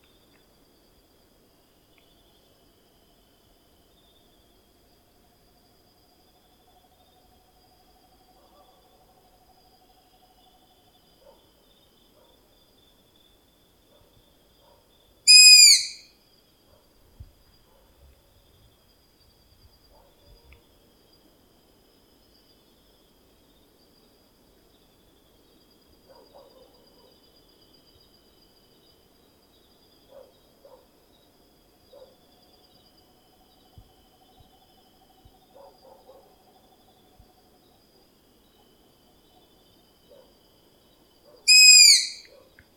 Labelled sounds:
Striped Owl (Asio clamator)
- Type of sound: song